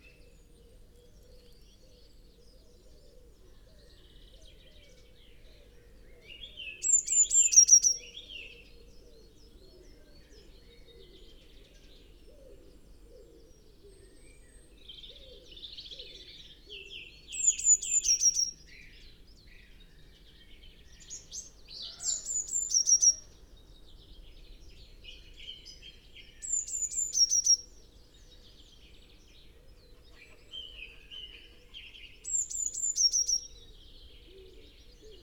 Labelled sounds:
Eurasian Blue Tit (Cyanistes caeruleus)
- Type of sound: song